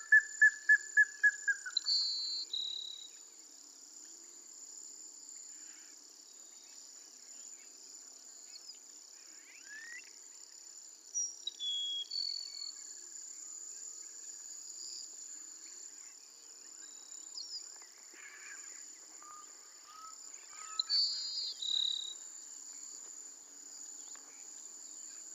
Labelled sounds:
Plumbeous Ibis (Theristicus caerulescens)
- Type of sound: call